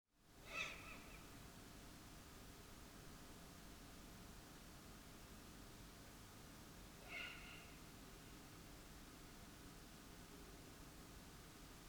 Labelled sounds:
Eurasian Eagle-Owl (Bubo bubo)
- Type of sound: flight call
- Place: Cordes-sur-Ciel, Tarn, Occitanie, France
- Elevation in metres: 280
- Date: 2022-12-02 05:20